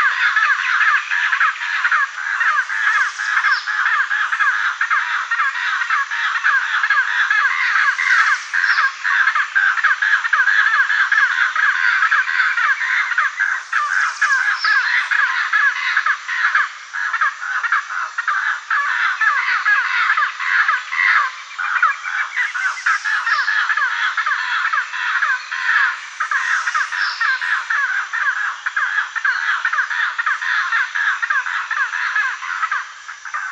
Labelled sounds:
Red-throated Caracara (Ibycter americanus)
- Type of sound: call